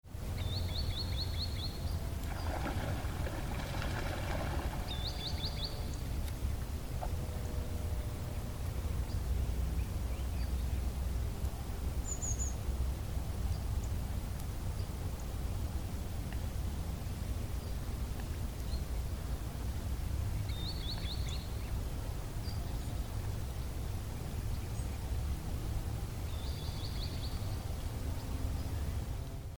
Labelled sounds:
Green Sandpiper (Tringa ochropus)
- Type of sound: call
- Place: Marais de l'Etournel, Pougny, Ain, France
- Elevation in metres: 340
- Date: 2009-09-06 10:00
- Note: Call by 3 migrants